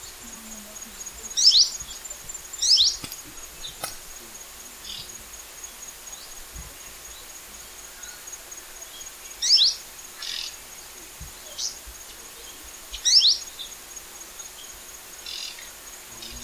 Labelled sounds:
Purple Sunbird (Cinnyris asiaticus)
- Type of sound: call
- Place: Tmat Boey, Preah Vihear Province, Cambodia
- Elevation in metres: 70
- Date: 2015-02-08 09:00